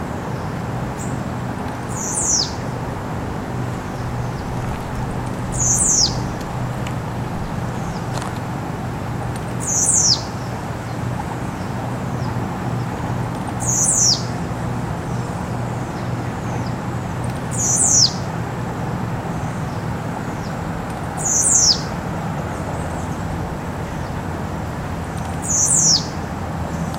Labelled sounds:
Blue-black Grassquit (Volatinia jacarina)
- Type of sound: song
- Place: Country Inn & Suites, Panama City, Panama
- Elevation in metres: 10
- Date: 2014-07-22 08:30